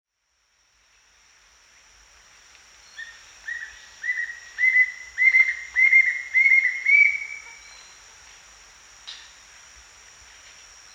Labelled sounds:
Bright-rumped Attila (Attila spadiceus)
- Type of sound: song
- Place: Loreto, Peru
- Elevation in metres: 100